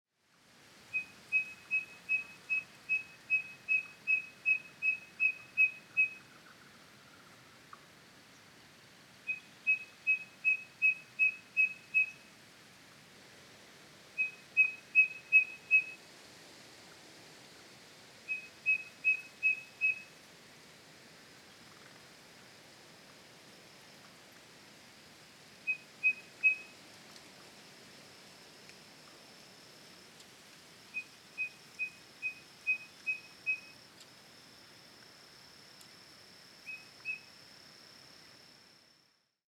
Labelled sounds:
Eastern Yellow Robin (Eopsaltria australis)
- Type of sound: song
- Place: Nombinnie Nature Reserve, New South Wales, Australia
- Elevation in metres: 160
- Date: 2021-10-07 19:30